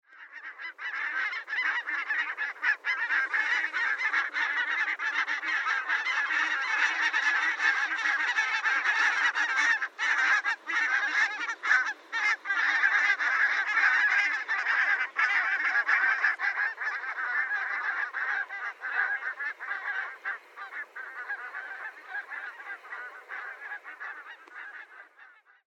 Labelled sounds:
Barnacle Goose (Branta leucopsis)
- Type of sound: flight call
- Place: Östhammar Municipality, Uppsala län, Sweden
- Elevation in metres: 10
- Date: 2017-10-07 15:00
- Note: A flock of 100 migrating